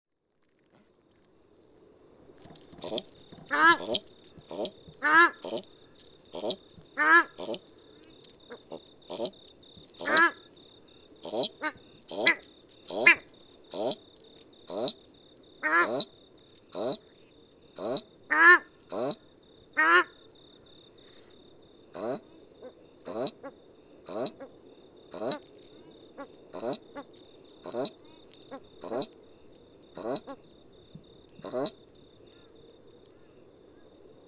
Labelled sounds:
Australian Shelduck (Tadorna tadornoides)
- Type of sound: call
- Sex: female, male
- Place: Hershel Lake, Rottnest Island, Australia
- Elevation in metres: 1
- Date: 2012-05-03 19:44
- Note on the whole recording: Same birds as XC 107790. Natural vocalisation. Birds foraging in shallow pool at night. calls in response to me being there. Male is giving the hoarse grunt, female the nasal quacks. Recording equipment: Telinga Pro 7 Stereo Dat Mic, Sound devices 702